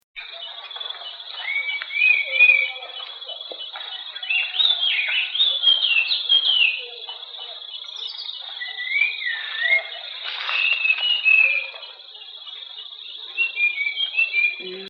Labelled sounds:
Grey-winged Robin-Chat (Cossypha polioptera)
- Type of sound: song
- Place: Kihingami Wetland Sanctuary, Kibale Forest, Uganda
- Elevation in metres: 1447
- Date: 2010-08-07 08:25
- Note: Bird singing from branch (in forest) near forest edge